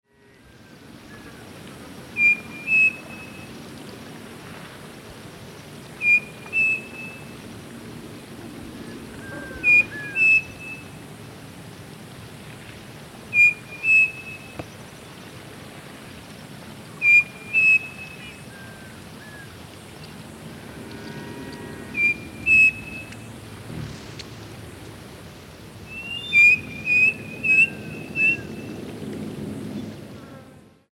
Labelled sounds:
Striped Cuckoo (Tapera naevia)
- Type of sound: call, song
- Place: Azuay: Cebadillas 8 km SSE Pucará, Ecuador
- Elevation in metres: 2000
- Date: 1998-11-21 10:00